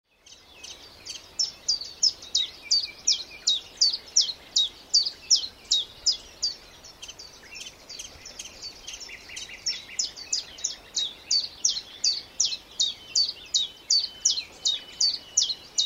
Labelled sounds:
Common Chiffchaff (Phylloscopus collybita)
- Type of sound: song
- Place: k1a, Meijendel, Wassenaar, ZH, Netherlands
- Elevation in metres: 10
- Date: 2011-05-11 05:55
- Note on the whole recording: Song connected by tret-calls. Longest phrase 23 sec